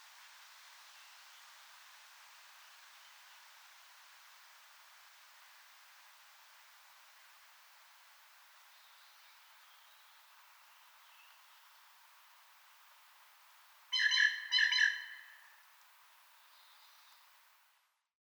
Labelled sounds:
Blue Jay (Cyanocitta cristata)
- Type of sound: call